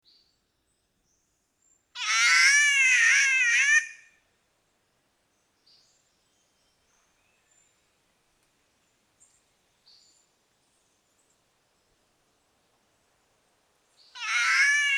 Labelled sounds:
Green Catbird (Ailuroedus crassirostris)
- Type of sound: song
- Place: O'Reilly's Rainforest Retreat, Lamington National Park, Queensland, Australia
- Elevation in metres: 900
- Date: 2016-01-04 06:30
- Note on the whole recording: songs from a bird perched in the subcanopy of tall rainforest